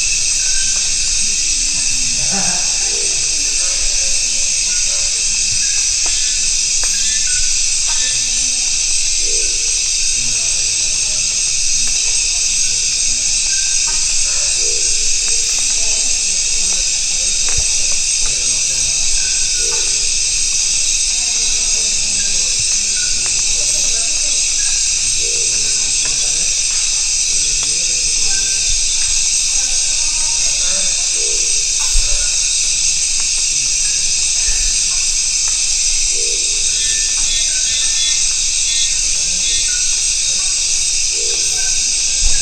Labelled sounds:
Crested Owl (Lophostrix cristata)
- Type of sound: song